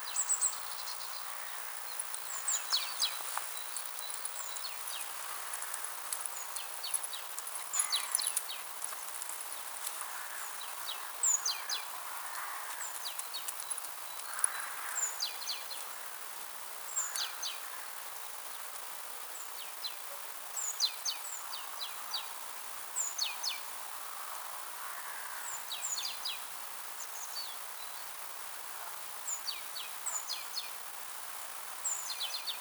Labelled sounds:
Great Tit (Parus major)
- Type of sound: song